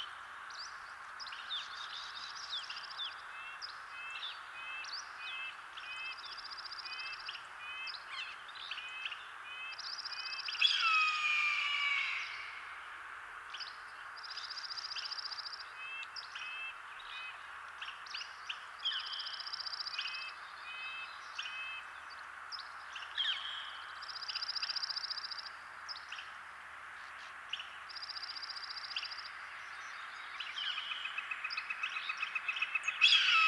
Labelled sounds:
Red-tailed Hawk (Buteo jamaicensis)
- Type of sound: call